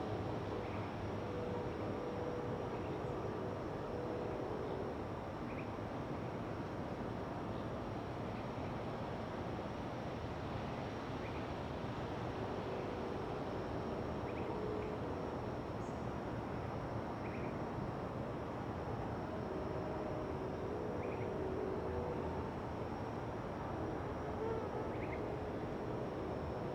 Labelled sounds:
Upland Sandpiper (Bartramia longicauda)
- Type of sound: flight call
- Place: Houston, Harris County, Texas, United States
- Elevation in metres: 10
- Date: 2020-04-22 23:00